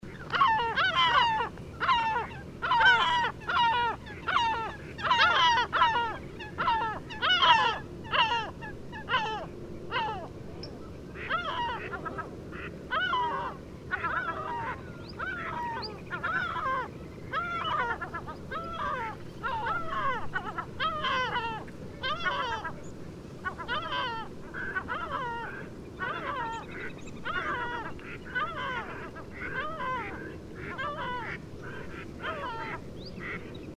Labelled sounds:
Yellow-legged Gull (Larus michahellis)
- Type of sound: flight call
- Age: adult
- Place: Delta de l'Ebre, El Montsià, Catalunya, Spain
- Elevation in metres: 0
- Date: 2020-02-24 17:00
- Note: Three birds in flight